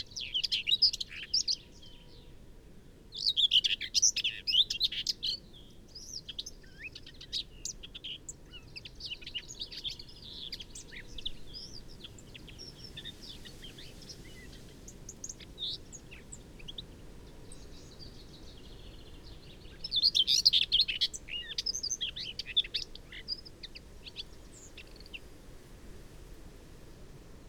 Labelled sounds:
Common Whitethroat (Curruca communis)
- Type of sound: song